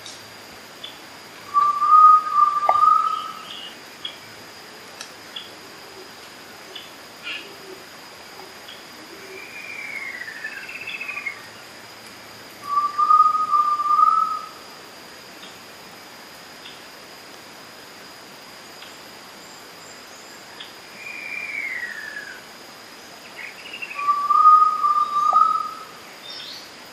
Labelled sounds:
Undulated Tinamou (Crypturellus undulatus)
- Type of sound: song